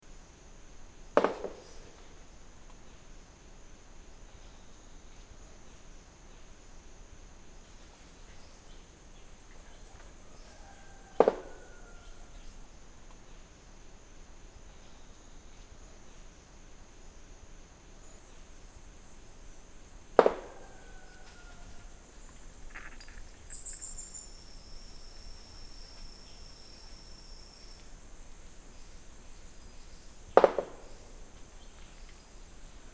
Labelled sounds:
Crimson-bellied Woodpecker (Campephilus haematogaster)
- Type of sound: drumming
- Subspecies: splendens
- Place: Rio Silanche, Pedro Vicente Maldonado, Pichincha, Ecuador
- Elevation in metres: 450
- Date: 2010-11-19 13:00
- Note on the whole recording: male drumming; note the (atypical?) tripled drum given a couple of times